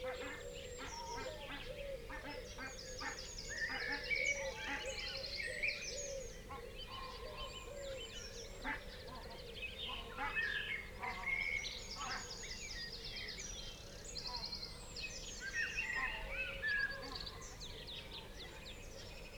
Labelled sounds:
Egyptian Goose (Alopochen aegyptiaca)
- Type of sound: call, flight call
- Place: Ryedale District, (near Helperthorpe), North Yorkshire, England, United Kingdom
- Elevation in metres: 70
- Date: 2019-05-12 05:05
- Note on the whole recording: Egyptian Goose flight call ... my initial thought was shelduck ... small v of birds flew over ... not filtered ... pre-amped mics in a SASS ... background noise ... taken from extended recording ... overflew while recording else where ... cheers david m